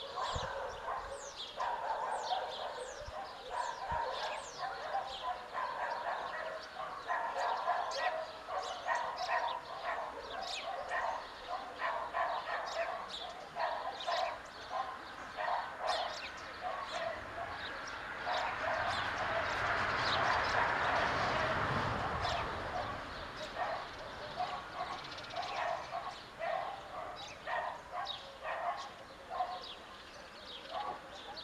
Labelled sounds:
Eurasian Tree Sparrow (Passer montanus)